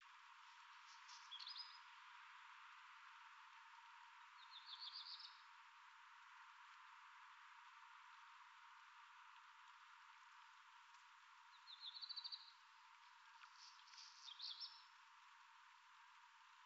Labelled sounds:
Black Redstart (Phoenicurus ochruros)
- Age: adult
- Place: Mairie, Rungis (near Rungis), Val-de-Marne, Île-de-France, France
- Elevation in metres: 80
- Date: 2021-05-01 15:00
- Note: Bird looks like a Phoenicurus but without any red. Plumage was grey and reflected light like cinders